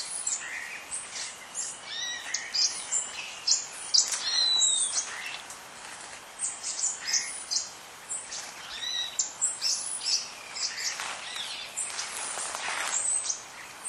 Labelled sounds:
Violaceous Euphonia (Euphonia violacea)
- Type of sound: song